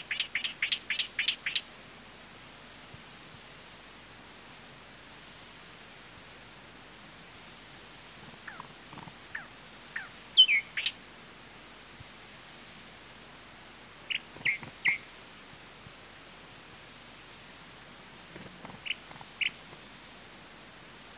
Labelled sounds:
Patagonian Mockingbird (Mimus patagonicus)
- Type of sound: song